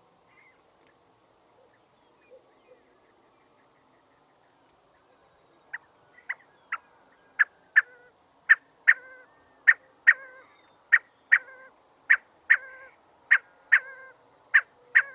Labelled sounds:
Scaled Quail (Callipepla squamata)